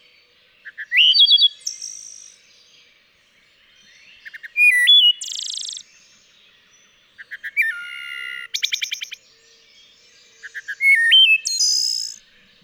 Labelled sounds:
Wood Thrush (Hylocichla mustelina)
- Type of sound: dawn song